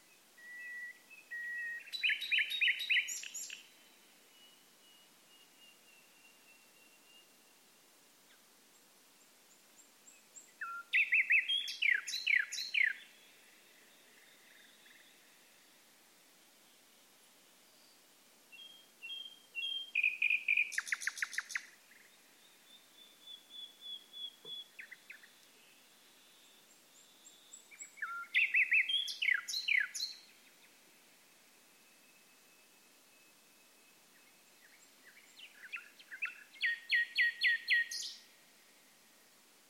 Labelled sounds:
Common Nightingale (Luscinia megarhynchos)
- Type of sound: song